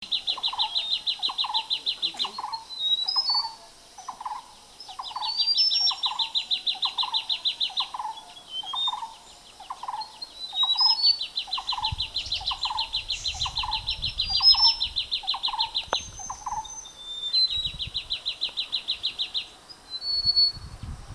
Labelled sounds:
Black-eared Shrike-babbler (Pteruthius melanotis)
- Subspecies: tahanensis
- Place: Bukit Fraser, border of Pahang and Selangor, Malaysia
- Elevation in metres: 1250
- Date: 2010-03-11 09:00